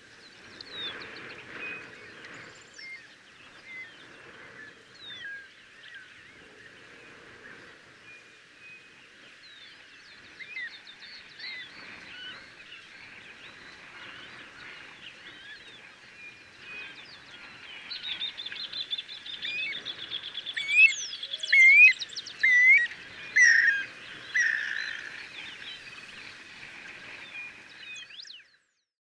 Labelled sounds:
Guira Cuckoo (Guira guira)
- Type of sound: song